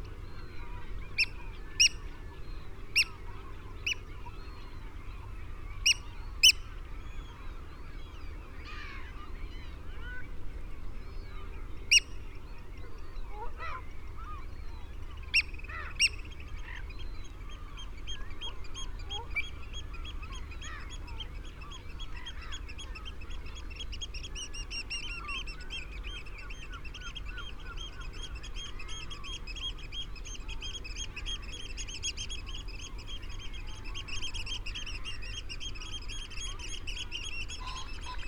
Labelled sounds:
Eurasian Oystercatcher (Haematopus ostralegus)